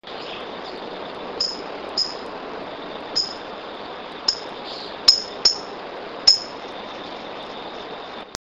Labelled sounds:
Flavescent Warbler (Myiothlypis flaveola)
- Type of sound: call
- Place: Itu, São Paulo, Brazil
- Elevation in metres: 590
- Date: 2009-09-25 10:20